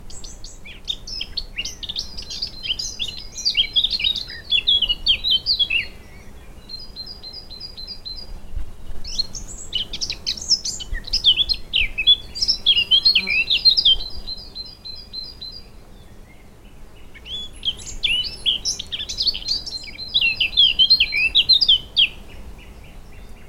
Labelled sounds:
Eurasian Blackcap (Sylvia atricapilla)
- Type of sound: song
- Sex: male
- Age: adult
- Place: Gyulakeszi, Tapolca District, Veszprém, Hungary
- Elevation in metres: 300
- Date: 2019-04-30 08:30